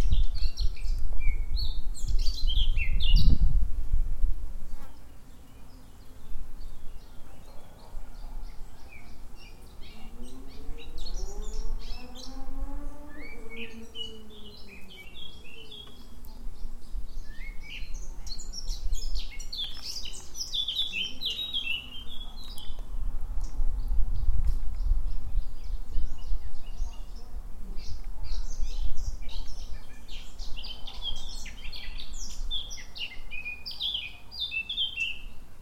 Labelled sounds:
Eurasian Blackcap (Sylvia atricapilla)